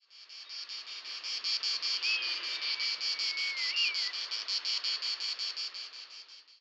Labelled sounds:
Red Kite (Milvus milvus)
- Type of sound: flight call
- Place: Corsica Regional Park (near Corte), Haute-Corse, Corse, France
- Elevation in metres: 480
- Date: 2021-06-26 14:30